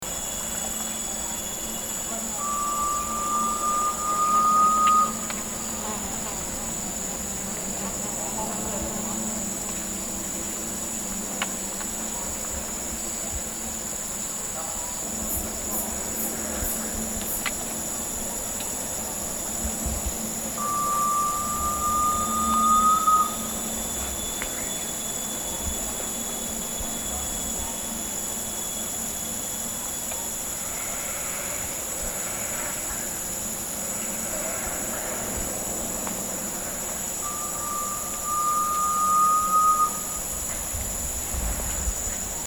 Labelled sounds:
Black-crowned Pitta (Erythropitta ussheri)
- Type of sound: song
- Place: Gomantong Caves, Kinabatangan, Sabah, Borneo, Malaysia
- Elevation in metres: 30
- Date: 2022-05-31 16:00